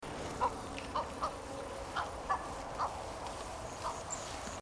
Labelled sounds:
Western Cattle Egret (Bubulcus ibis)
- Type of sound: call
- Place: Kamfinsa Area, Copperbelt Province, Zambia
- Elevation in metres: 1200
- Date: 2024-02-03